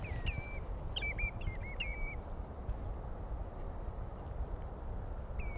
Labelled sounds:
Common Redshank (Tringa totanus)
- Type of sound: call
- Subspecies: varius
- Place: Reykjavík, Capital Region, Iceland
- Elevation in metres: 10
- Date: 2020-01-29 12:30